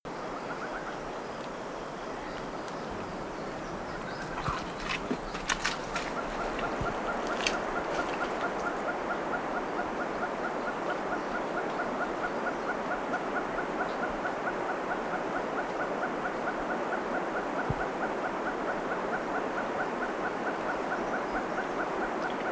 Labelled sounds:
Utcubamba Tapaculo (Scytalopus intermedius)
- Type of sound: song
- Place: Uililen, Leimebamba, Amazonas, Peru
- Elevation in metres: 2800
- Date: 2002-07-15 7:07
- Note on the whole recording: song preceded by 'calls'. the calls are rather characteristic